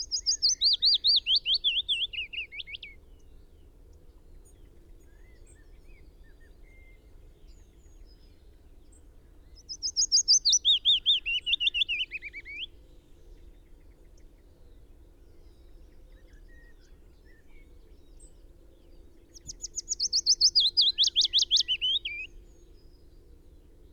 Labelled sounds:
Willow Warbler (Phylloscopus trochilus)
- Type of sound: song